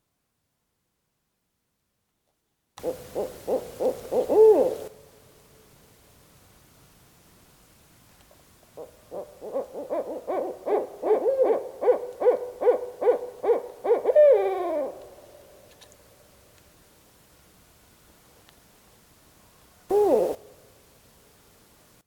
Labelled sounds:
Barred Owl (Strix varia)